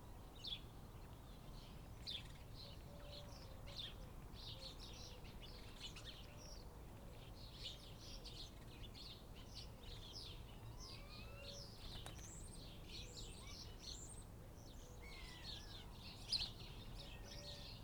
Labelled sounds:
House Sparrow (Passer domesticus)
- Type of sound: call